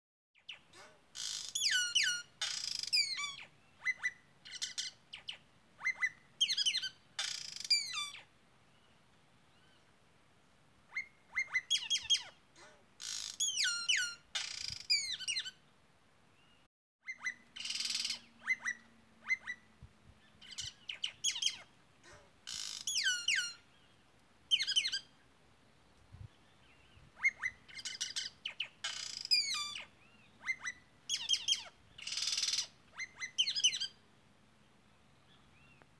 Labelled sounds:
Mexican Cacique (Cassiculus melanicterus)
- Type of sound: song
- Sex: male
- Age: adult
- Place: Nuevo Urecho, Michoacán, Mexico
- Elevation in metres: 460
- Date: 2020-01-01 14:30